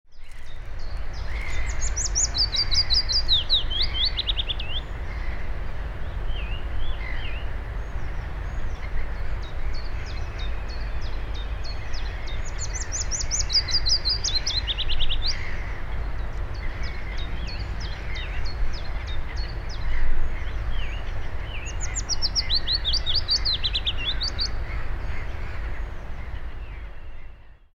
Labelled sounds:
Willow Warbler (Phylloscopus trochilus)
- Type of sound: song
- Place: Delta de la Dranse, Haute-Savoie, France
- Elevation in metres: 380
- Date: 2013-04-15